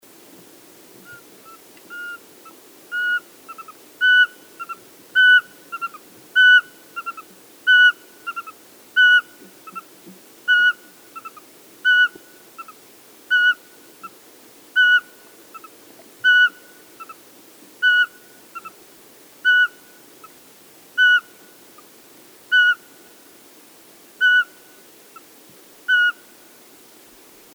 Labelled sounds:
Eurasian Pygmy Owl (Glaucidium passerinum)
- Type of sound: song
- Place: Białowieża Forest, Poland
- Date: 2009-12-05 14:40